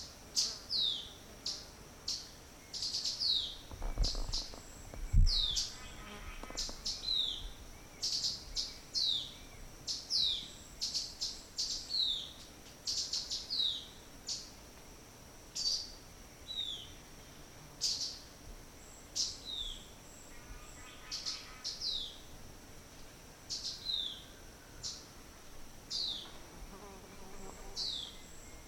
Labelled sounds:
Black-throated Antbird (Myrmophylax atrothorax)